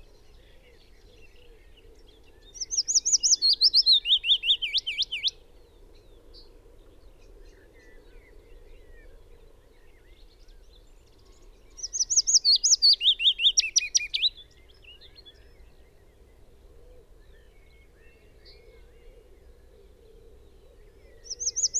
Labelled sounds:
Willow Warbler (Phylloscopus trochilus)
- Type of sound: song